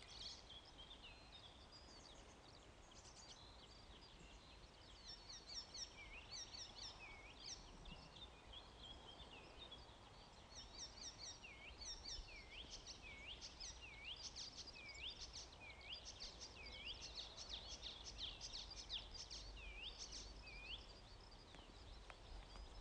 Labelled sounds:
Icterine Warbler (Hippolais icterina)
- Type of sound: song